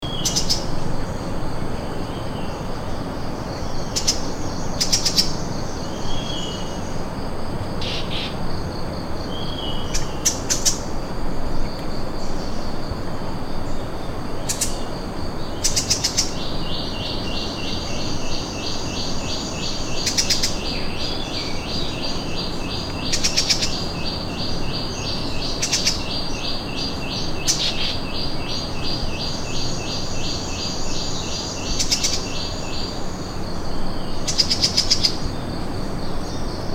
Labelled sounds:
Grey-cheeked Tit-Babbler (Mixornis flavicollis)
- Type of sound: call
- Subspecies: flavicollis
- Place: Carita, West Java, Indonesia
- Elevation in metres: 240
- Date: 2013-10-31 07:00